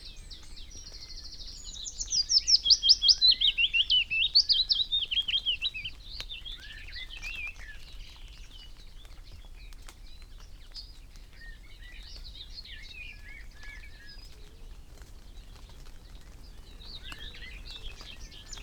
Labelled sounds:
Willow Warbler (Phylloscopus trochilus)
- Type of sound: song